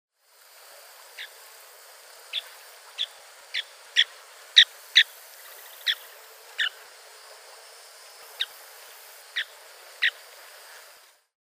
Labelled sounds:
Semipalmated Sandpiper (Calidris pusilla)
- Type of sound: flight call
- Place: Biolab Road, Canaveral National Seashore, Brevard County, Florida, United States
- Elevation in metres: 0
- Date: 2013-07-25 12:30
- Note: single bird called in flight among a flock spread-out on shore